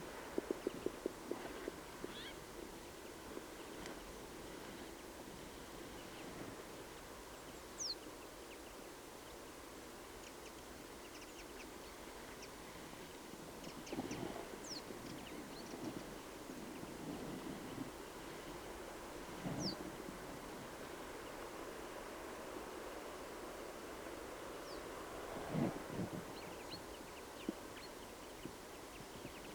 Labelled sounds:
Common Reed Bunting (Emberiza schoeniclus)
- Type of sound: flight call
- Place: Armorique Natural Regional Park (near Ouessant), Finistère, Bretagne, France
- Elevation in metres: 30
- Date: 2018-11-02 09:00